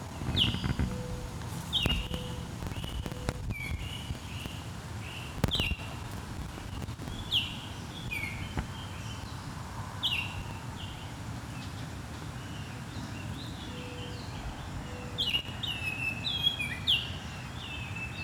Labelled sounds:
Baltimore Oriole (Icterus galbula)
- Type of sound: call, song
- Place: 10 (near Bossier City), Bossier Parish, Louisiana, United States
- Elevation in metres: 50
- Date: 2015-05-25 06:59